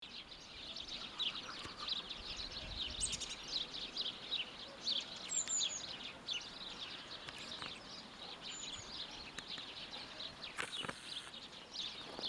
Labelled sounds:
House Sparrow (Passer domesticus)
- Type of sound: call, song
- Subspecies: domesticus
- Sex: female, male
- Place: Toky, Pidvolochys'kyi district, Ternopil's'ka oblast, Ukraine
- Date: 2018-02-09 12:03